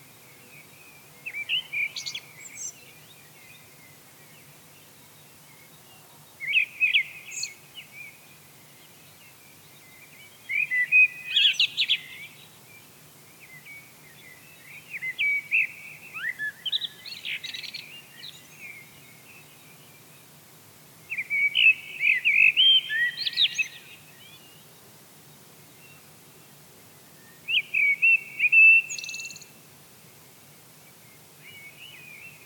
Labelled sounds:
Common Blackbird (Turdus merula)
- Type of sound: song